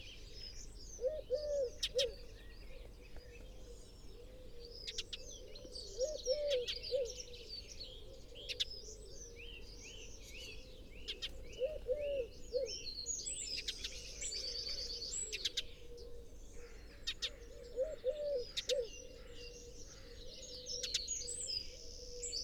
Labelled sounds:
Eurasian Tree Sparrow (Passer montanus)
- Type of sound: call
- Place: Ryedale District (near Helperthorpe), North Yorkshire, England, United Kingdom
- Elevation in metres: 80
- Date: 2017-03-11 06:16